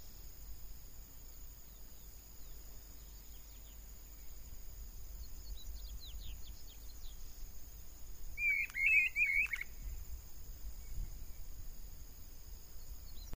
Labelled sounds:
Streamer-tailed Tyrant (Gubernetes yetapa)